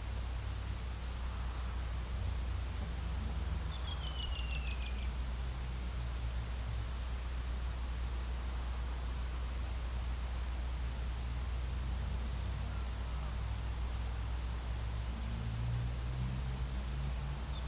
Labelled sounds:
Redwing (Turdus iliacus)